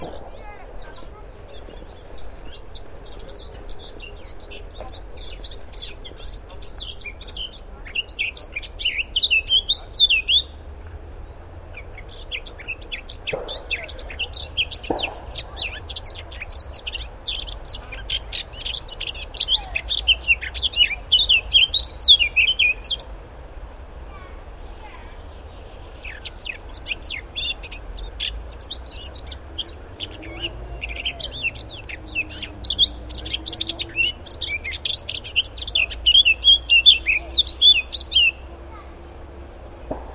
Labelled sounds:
Eurasian Blackcap (Sylvia atricapilla)
- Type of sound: song
- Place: Oostduinen, Meijendel, Den Haag, Netherlands
- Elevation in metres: 0
- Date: 2011-04-25 14:00